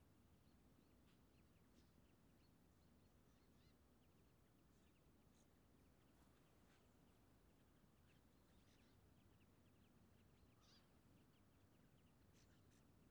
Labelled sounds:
Brambling (Fringilla montifringilla)
- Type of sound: aberrant, flight call
- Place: Carolles, Manche, Normandie, France
- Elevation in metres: 40
- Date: 2020-11-17 09:30
- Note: Cris typique + cri de "bavardage" peu courant